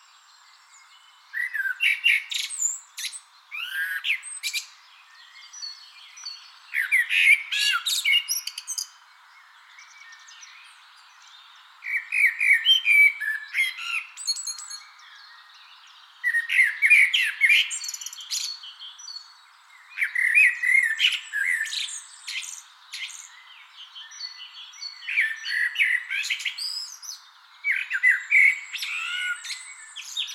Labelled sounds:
Common Blackbird (Turdus merula)
- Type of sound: song
- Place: Hesse (near Frankfurt am Main), Darmstadt, Hessen, Germany
- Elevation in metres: 140
- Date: 2017-04-04 15:30